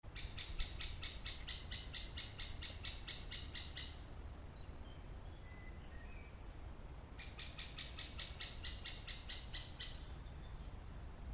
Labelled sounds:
Middle Spotted Woodpecker (Dendrocoptes medius)
- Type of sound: call
- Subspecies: medius
- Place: Chancy, Genève, Switzerland
- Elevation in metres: 360
- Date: 2009-03-25 16:15
- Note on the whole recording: Territorial call